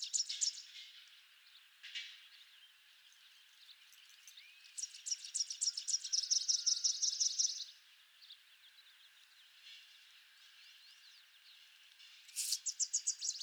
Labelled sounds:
Rufous-capped Warbler (Basileuterus rufifrons)
- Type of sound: song